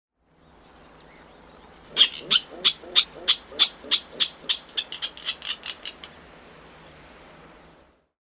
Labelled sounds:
Virginia Rail (Rallus limicola)
- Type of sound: call
- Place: Proctor Valley Rd, San Diego County, California, United States
- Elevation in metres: 170
- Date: 2020-07-03 09:00